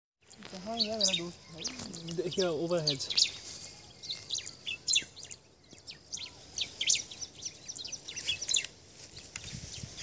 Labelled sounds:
Bristled Grassbird (Schoenicola striatus)
- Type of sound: flight call
- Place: Lucknow, Lucknow, Uttar Pradesh, India
- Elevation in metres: 120
- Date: 2015-08-02 07:21
- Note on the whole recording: High density of bristled grassbird with a conservative estimate of at least 10 birds inside the grass with possibily more. Bird flying around when photo taken